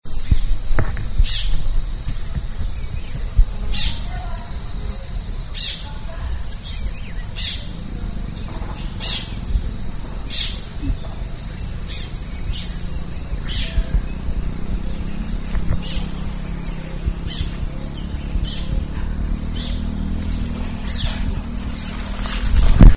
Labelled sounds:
Crimson-backed Tanager (Ramphocelus dimidiatus)
- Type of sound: song
- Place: La Vega, Colombia
- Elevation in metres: 1500
- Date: 2009-07-18 08:00